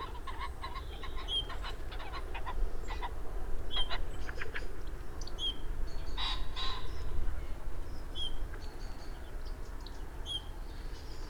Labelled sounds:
Eurasian Bullfinch (Pyrrhula pyrrhula)
- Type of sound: call